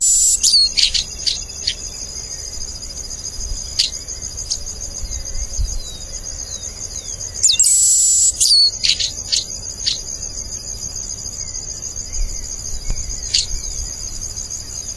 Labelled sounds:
White-browed Blackbird (Leistes superciliaris)
- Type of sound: song
- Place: Salto, Uruguay
- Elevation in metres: 70
- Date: 2011-11-29 11:00